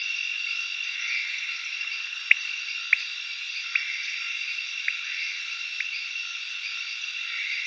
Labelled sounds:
Blackish Nightjar (Nyctipolus nigrescens)
- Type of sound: flight call
- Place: Roura, Montagne des Chevaux, French Guiana
- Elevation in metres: 110
- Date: 2018-02-14 19:00